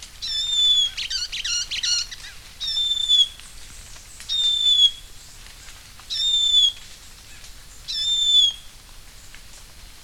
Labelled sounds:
Unicolored Antwren (Myrmotherula unicolor)
- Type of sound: song